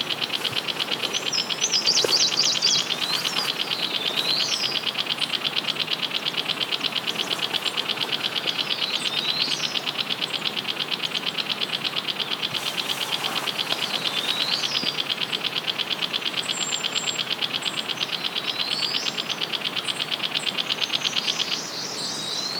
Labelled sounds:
Brown Bush Warbler (Locustella luteoventris)
- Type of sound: song